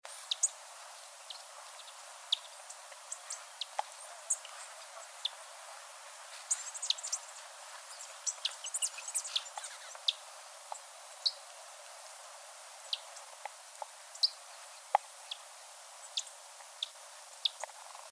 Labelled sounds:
Many-colored Chaco Finch (Saltatricula multicolor)
- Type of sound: call
- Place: Agua Blanca, Santa Cruz, Bolivia
- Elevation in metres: 500
- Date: 2001-09-25 08:30
- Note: Natural 'chew' and 'chi' calls among individuals that were part of a mixed finch flock in low chaco woodland